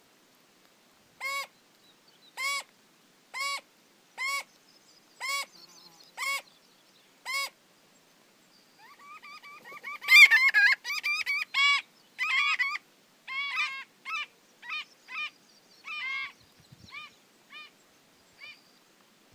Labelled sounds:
Marbled Godwit (Limosa fedoa)
- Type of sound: call
- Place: Invermay No. 305 (near Sheho), Division No. 9, Saskatchewan, Canada
- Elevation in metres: 550
- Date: 2015-06-21 08:05
- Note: Windy day. Multiple MAGO. Recorded opportunistically on iPhone5c. Approximate time and location. Same individuals as XC293799. Modifications: Amp 10